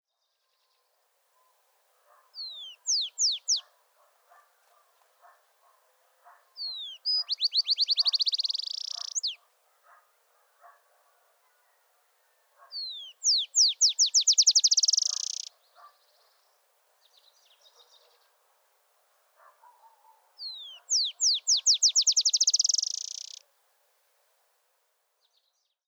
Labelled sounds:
Black-chinned Sparrow (Spizella atrogularis)
- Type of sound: song
- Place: San Nicolás Tlaminca, Texcoco Municipality, Estado de México, Mexico
- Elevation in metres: 2500
- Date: 2024-04-30 09:00